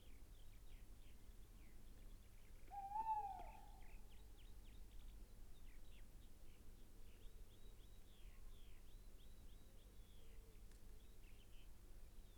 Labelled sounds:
Tawny Owl (Strix aluco)
- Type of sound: call
- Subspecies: sylvatica
- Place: Ryedale District, (near Helperthorpe), North Yorkshire, England, United Kingdom
- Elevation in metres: 90
- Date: 2019-04-13 05:03
- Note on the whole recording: Tawny owl call ... not filtered ... parabolic ... background noise